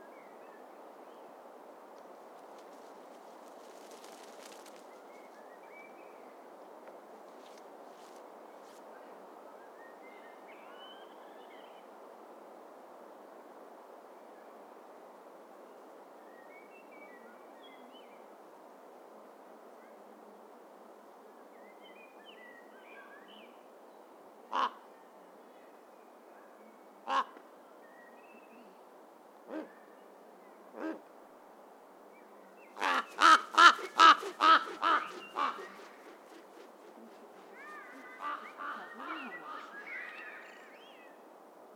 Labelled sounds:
Northern Raven (Corvus corax)
- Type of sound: call
- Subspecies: canariensis
- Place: Isla de la Palma (near El Paso), Santa Cruz de Tenerife, Canary Islands, Spain
- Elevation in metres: 1600
- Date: 2013-02-20 17:00
- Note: First sounds are ruffling and preening of feathers